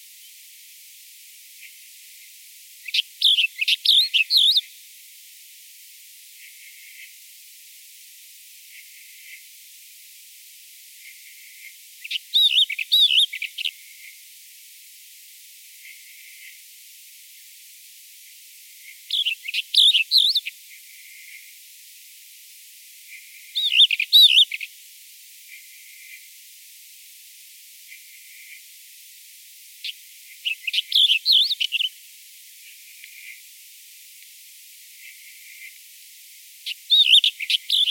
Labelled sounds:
Black Wheatear (Oenanthe leucura)
- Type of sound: song